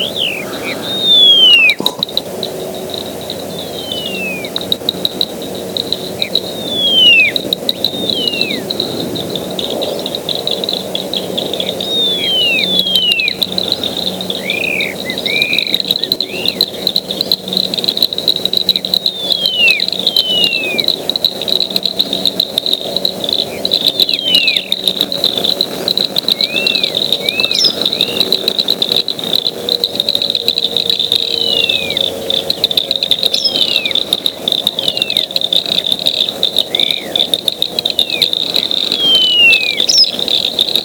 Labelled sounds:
Karoo Long-billed Lark (Certhilauda subcoronata)
- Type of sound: call